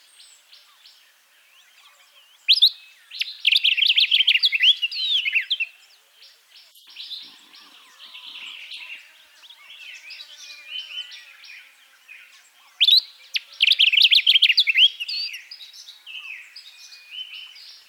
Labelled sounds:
Sombre Greenbul (Andropadus importunus)
- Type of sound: song